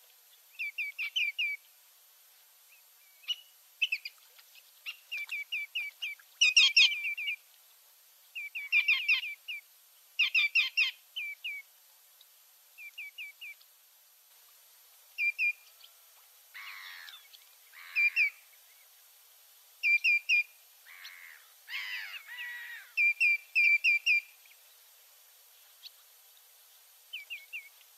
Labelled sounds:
Common Greenshank (Tringa nebularia)
- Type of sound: call